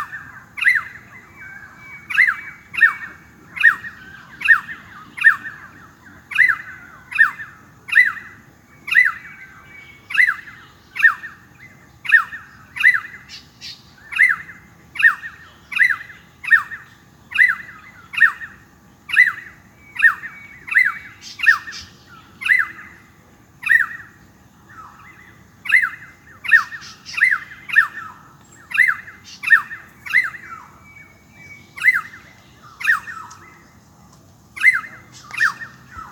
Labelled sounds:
Little Friarbird (Philemon citreogularis)
- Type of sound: dawn song